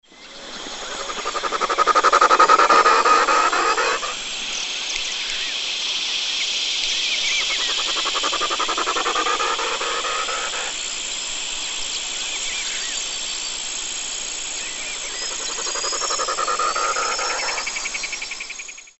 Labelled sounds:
South American Snipe (Gallinago paraguaiae)
- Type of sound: song
- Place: San Javier, Santa Fe, Argentina
- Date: 2007-11-01